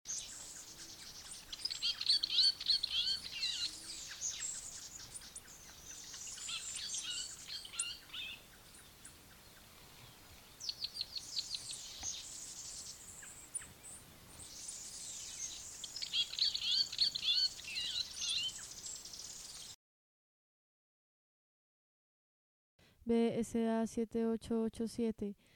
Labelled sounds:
Scarlet-bellied Mountain Tanager (Anisognathus igniventris)
- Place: Finca La Estrella, Cuanca alta Río Tapias, Colombia
- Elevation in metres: 3180
- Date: 2002-02-22